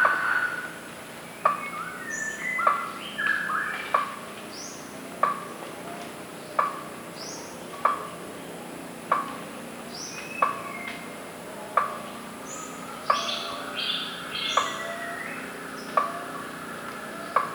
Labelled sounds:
Red-billed Malkoha (Zanclostomus javanicus)